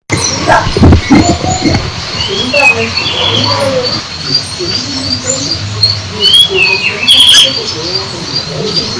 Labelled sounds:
Rufous-breasted Wren (Pheugopedius rutilus)
- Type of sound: song
- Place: Cecilio Acosta (near Caracas), Guaicaipuro, Miranda, Venezuela
- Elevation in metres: 1100
- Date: 2023-05-13 08:30